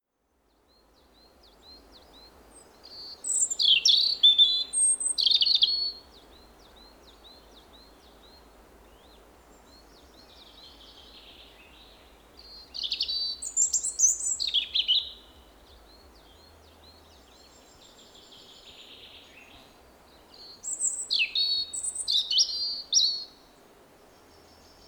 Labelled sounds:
European Robin (Erithacus rubecula)
- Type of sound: song
- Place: Saint-Vallier-de-Thiey, Alpes-Maritimes, Provence-Alpes-Côte d'Azur, France
- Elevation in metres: 1100
- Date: 2015-05-09 14:00
- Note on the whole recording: In a pine tree (Pinus sylvestris)